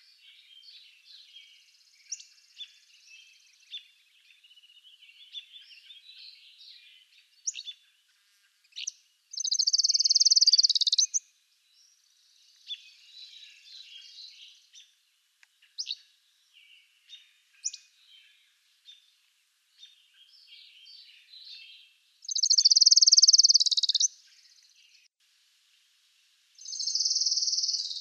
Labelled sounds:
Orange-crowned Warbler (Leiothlypis celata)
- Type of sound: song